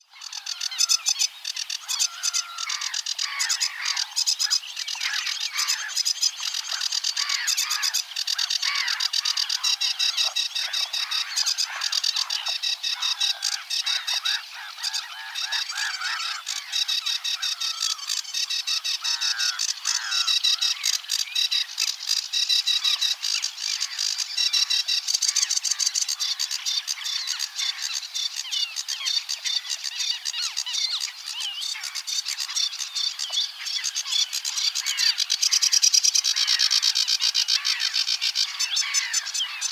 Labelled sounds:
Sedge Warbler (Acrocephalus schoenobaenus)
- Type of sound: song
- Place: Siikalahti, Parikkala, South Karelia, Finland
- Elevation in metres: 70
- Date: 2019-06-04 04:25